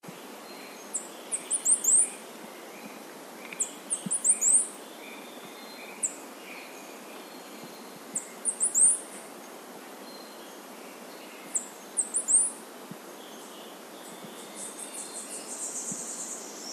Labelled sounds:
Brown Tanager (Orchesticus abeillei)
- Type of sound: song
- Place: Intervales State Park. Carmo road, Brazil
- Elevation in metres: 900
- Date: 2016-09-13 10:00